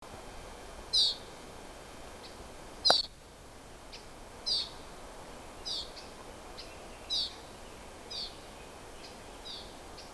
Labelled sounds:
Hawaii Amakihi (Chlorodrepanis virens)
- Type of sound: call
- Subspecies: wilsoni
- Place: Waikamoi Reserve, Haleakala, Maui Island, Hawaii, United States
- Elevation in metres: 1850
- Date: 2010-06-22 15:00
- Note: 95% certain of ID. Bird seen in area where calls were coming from just before and after recording